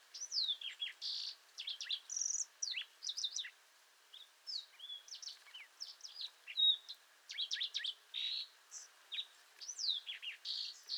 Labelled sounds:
Green-tailed Towhee (Pipilo chlorurus)